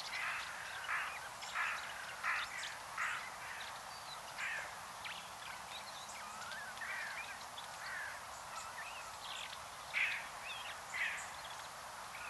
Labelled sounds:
Common Blackbird (Turdus merula)
- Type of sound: subsong